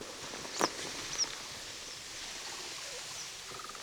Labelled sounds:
Eastern Yellow Wagtail (Motacilla tschutschensis)
- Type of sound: flight call
- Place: Zereg, Khovd, Mongolia
- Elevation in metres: 1100
- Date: 2022-09-04 08:30